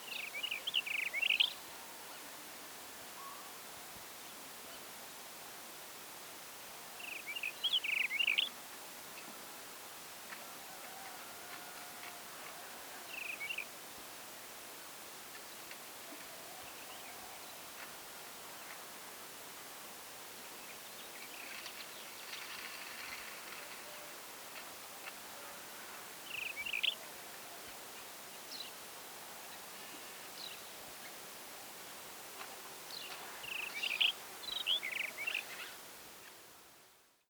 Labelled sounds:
White-crowned Wheatear (Oenanthe leucopyga)
- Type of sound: song